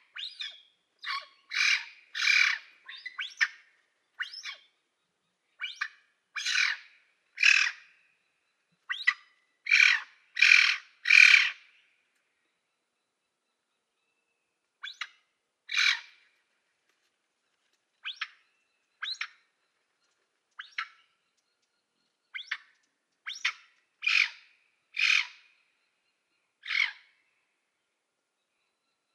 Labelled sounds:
Black-throated Magpie-Jay (Calocitta colliei)
- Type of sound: call